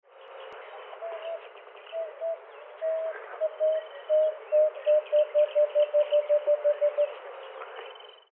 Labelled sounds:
Emerald-spotted Wood Dove (Turtur chalcospilos)
- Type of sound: call
- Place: Marigat-Kabarnet Rd., Kenya
- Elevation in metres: 1300
- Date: 2014-11-09 10:45